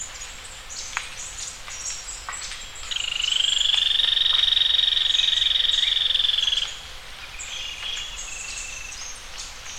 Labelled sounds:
Yellow-vented Woodpecker (Veniliornis dignus)
- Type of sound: call
- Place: San Isidro lodge, Napo, Ecuador
- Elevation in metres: 1800
- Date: 2006-02-21 09:30
- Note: ID certainty 95%. (Archiv. tape 194 side A track 33 seq. A)